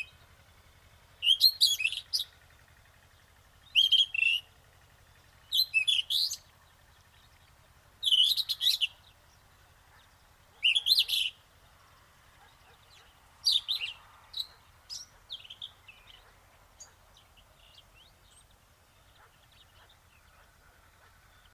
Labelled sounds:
Rufous-tailed Scrub Robin (Cercotrichas galactotes)